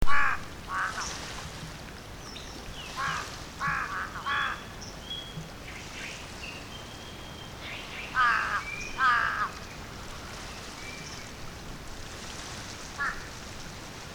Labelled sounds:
Large-billed Crow (Corvus macrorhynchos)
- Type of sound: call
- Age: adult
- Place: Bokpyin, Kaw Thaung District, Tanintharyi Region, Myanmar
- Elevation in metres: 60
- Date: 2014-03-03 14:30